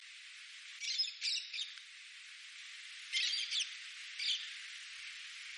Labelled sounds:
Pileated Parrot (Pionopsitta pileata)
- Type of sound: call
- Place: Salseiro, Vidal Ramos, Santa Catarina, Brazil
- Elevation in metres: 450
- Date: 2011-09-03